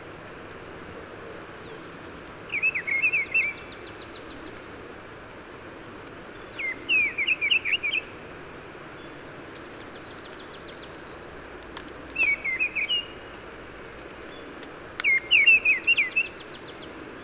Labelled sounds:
Mistle Thrush (Turdus viscivorus)
- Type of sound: song